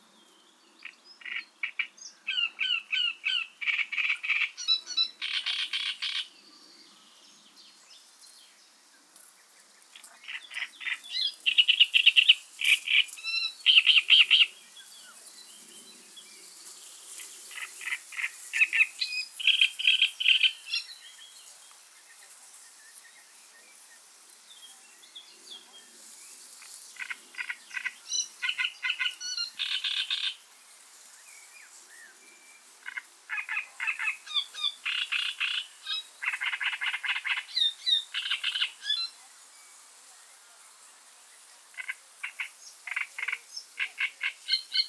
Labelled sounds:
Great Reed Warbler (Acrocephalus arundinaceus)
- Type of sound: song
- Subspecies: arundinaceus
- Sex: male
- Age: adult
- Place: Haselbacher Teiche, Germany
- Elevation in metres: 150
- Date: 2023-05-25 19:00